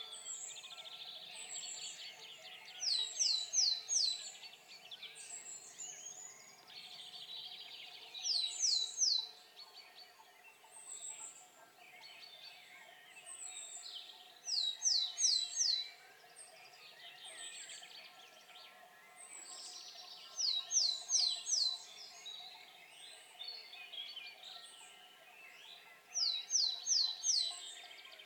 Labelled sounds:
Willow Tit (Poecile montanus)
- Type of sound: song